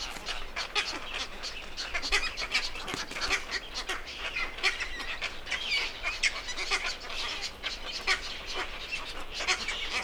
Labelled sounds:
Western Cattle Egret (Bubulcus ibis)